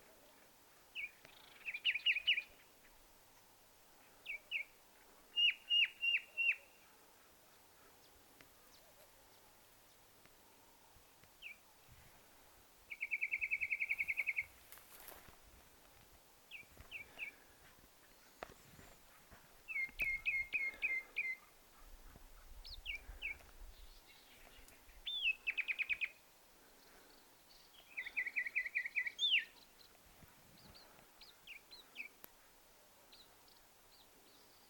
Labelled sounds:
Ashy Tit (Melaniparus cinerascens)
- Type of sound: call